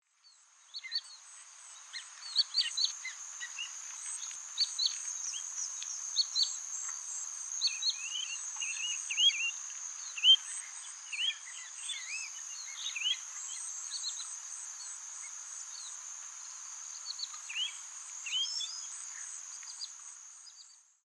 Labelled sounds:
Pacific Golden Plover (Pluvialis fulva)
- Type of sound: flight call
- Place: Chui Chak Paddyfields, Perak, Malaysia
- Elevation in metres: 20
- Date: 2024-01-28 12:00